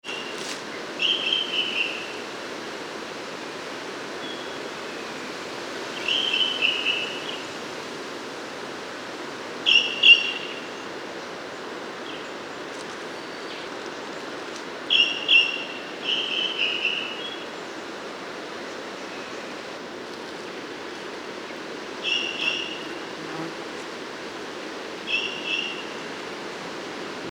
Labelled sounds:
Grey Currawong (Strepera versicolor)
- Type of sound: call
- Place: Gulpa Forest, Deniliquin NSW, Australia
- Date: 2011-12-20 16:04